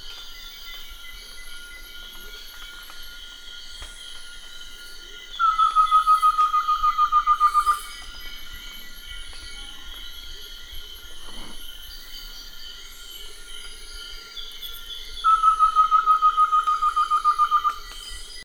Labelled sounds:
Amazonian Pygmy Owl (Glaucidium hardyi)
- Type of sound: song